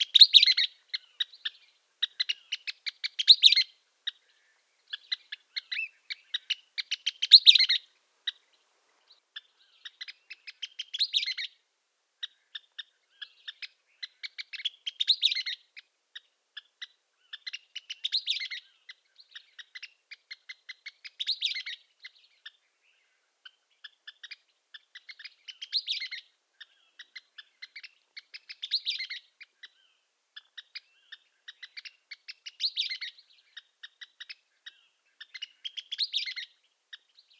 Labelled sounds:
Western Kingbird (Tyrannus verticalis)
- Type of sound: dawn song